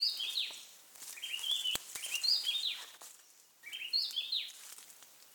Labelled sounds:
Grey-breasted Wood Wren (Henicorhina leucophrys)
- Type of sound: song
- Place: Juárez (Cocodrilo), Iribarren, Lara, Venezuela
- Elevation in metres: 1300
- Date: 2024-01-21 13:00